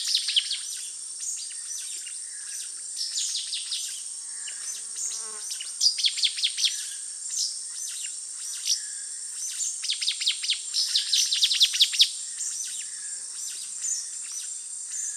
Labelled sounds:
Yellow-green Grosbeak (Caryothraustes canadensis)